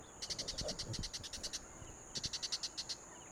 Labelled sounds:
Brown Shrike (Lanius cristatus)
- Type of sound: alarm call, call
- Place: Sri Jayawardanapura Kotte (near Colombo), Colombo, Western Province, Sri Lanka
- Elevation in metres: 10
- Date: 2020-12-28 01:30